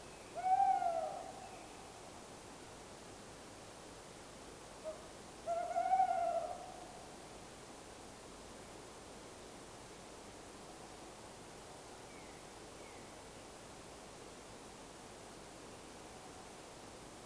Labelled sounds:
Tawny Owl (Strix aluco)
- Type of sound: song